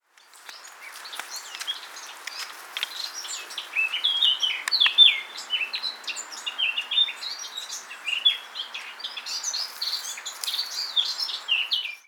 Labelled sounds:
Eurasian Blackcap (Sylvia atricapilla)
- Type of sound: song
- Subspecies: heineken
- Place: Caniço (near Gaula), Madeira, Madeira, Portugal
- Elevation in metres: 140
- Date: 2012-07-28 10:00